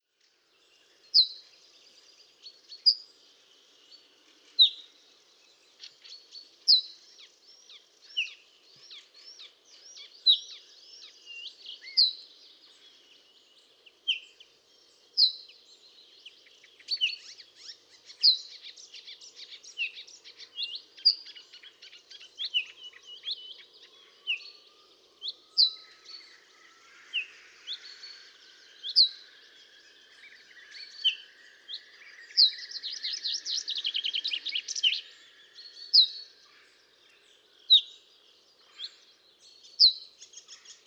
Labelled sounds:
Ortolan Bunting (Emberiza hortulana)
- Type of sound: call
- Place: Fjärdsätter, Delsbo, Hälsingland, Sweden
- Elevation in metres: 50
- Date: 2020-05-23 07:16
- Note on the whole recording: Grove of birches and aspen close to a lake in a farmland area. Male bird sitting on a twig one meter high in a birch tree. Recorded: • call, sli-e followed by chu, e.g. at 0:02.7 Other distinguishable species: • Icterine Warbler, Hippolais icterina, song, nasal shrill notes gie gie at 0:17.2 • Willow Warbler, Phylloscopus trochilus, call, hu-it, at e.g. 0:20.5 • Eurasian Curlew, Numenis arquata, song, at 0:25.7 (vaguely) • Chaffinch, Fringilla coelebs, song, e.g. at 0:32.7 (vaguely) • Common Snipe, Gallinago gallinago , song, hühühühühühühü, e.g. at 0:41.9 (vaguely) Recording equipment: • Dodotronic Hi-sound Stereo AOL Parabolic Microphone • Olympus LS-P4 recorder